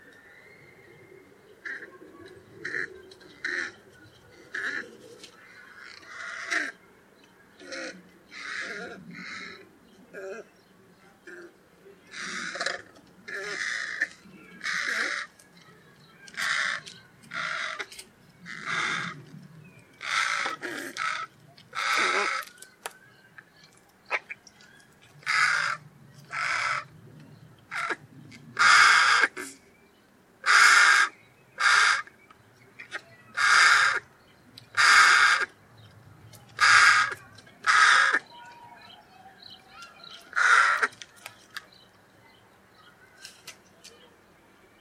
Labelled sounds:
Hooded Crow (Corvus cornix)
- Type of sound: begging call, subsong
- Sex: female, uncertain
- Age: juvenile
- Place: Berlin-Kreuzberg, Germany
- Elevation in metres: 40
- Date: 2022-06-22 11:00
- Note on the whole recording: Two juvenile Hooded crows (Corvus cornix) beg for food from an adult crow. Urban enviroment with basswood, maple and plane trees and various bushes nearby. Clear sky, ca. 20° C, light wind from sw. Recorded with a small hidden recorder close to the birds at a feeding place. NR and HPF applied